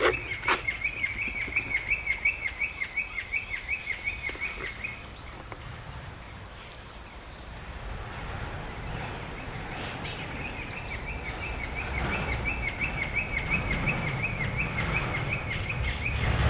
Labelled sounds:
Malabar Woodshrike (Tephrodornis sylvicola)
- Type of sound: song
- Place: Someshwara, Udupi, Karnataka, India
- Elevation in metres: 200
- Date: 2013-01-26 11:00
- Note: Truck in the background in the second half of the recording